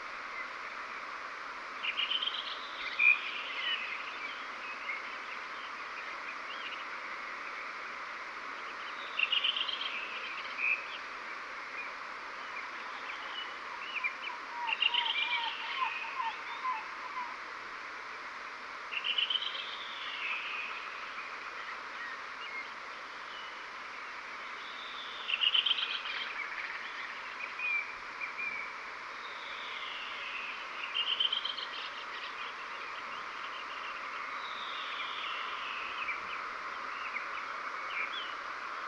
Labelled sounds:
Redwing (Turdus iliacus)
- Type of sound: song
- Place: Straumsbukta SNI, Norway
- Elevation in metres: 10
- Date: 2014-04-30 06:30
- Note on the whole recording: Zoom H6 DIY-mic in parabola